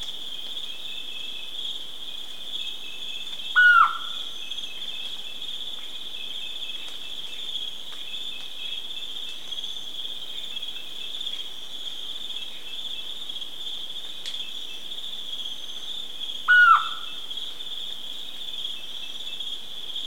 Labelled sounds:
Sao Tome Scops Owl (Otus hartlaubi)